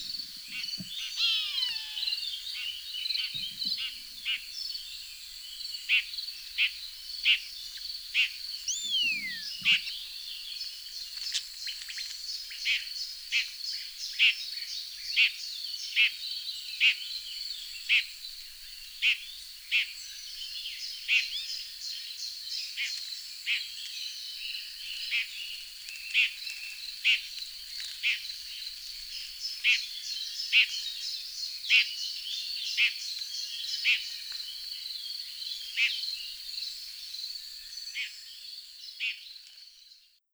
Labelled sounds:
Red-backed Shrike (Lanius collurio)
- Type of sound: call